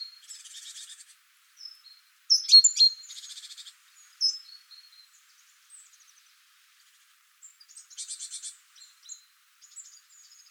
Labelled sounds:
Great Tit (Parus major)
- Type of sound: call